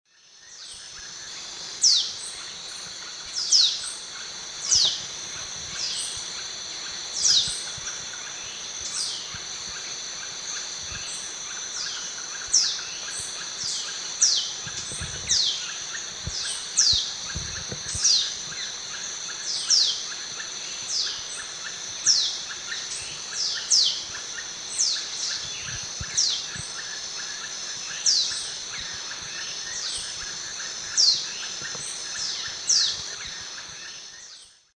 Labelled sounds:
Fulvous Shrike-Tanager (Lanio fulvus)
- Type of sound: call
- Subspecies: peruvianus
- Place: Sucumbíos: 'La Selva Jungle Lodge', n bank Río Napo, Ecuador
- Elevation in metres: 220
- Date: 1994-07-12